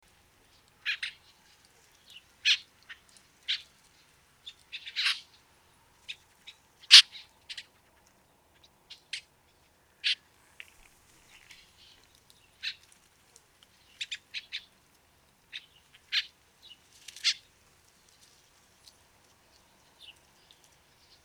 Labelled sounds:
Tricolored Blackbird (Agelaius tricolor)
- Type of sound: call
- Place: Algoma Road, Klamath Falls, Klamath Co., Oregon, United States
- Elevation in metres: 1300
- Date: 2013-07-18 10:00
- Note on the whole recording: natural vocalizations; calls from a flock of about 20 birds perched in a large juniper located at the edge of an agricultural/shrubland interface. The flock was mostly females and older juveniles, with a few adult males. I think pretty much every call in this cut was made by females and/or young birds